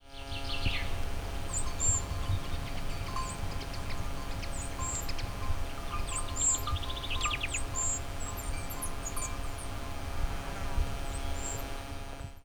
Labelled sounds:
Mediterranean Flycatcher (Muscicapa tyrrhenica)
- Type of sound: call
- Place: Serra de Tramuntana (near Escorca), Illes Balears, Illes Balears, Spain
- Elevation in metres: 750
- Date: 2017-06-19 19:00